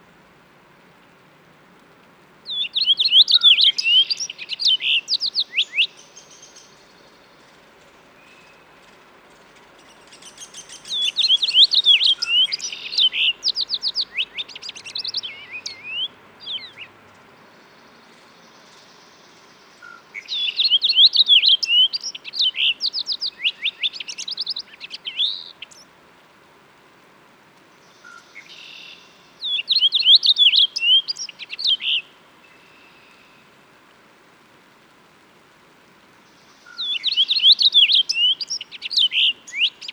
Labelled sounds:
Purple Finch (Haemorhous purpureus)
- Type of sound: song